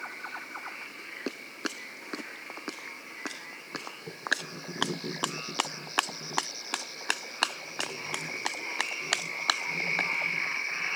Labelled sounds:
Red-necked Nightjar (Caprimulgus ruficollis)
- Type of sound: clapping
- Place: Barragem do Roxo, Beja, Portugal
- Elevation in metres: 150
- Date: 2022-05-07 22:00